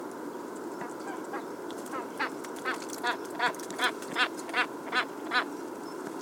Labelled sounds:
Great Crested Grebe (Podiceps cristatus)
- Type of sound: call
- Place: Forêt Domaniale de Rambouillet (near Les Bréviaires), Yvelines, Île-de-France, France
- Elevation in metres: 170
- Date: 2020-12-28 11:30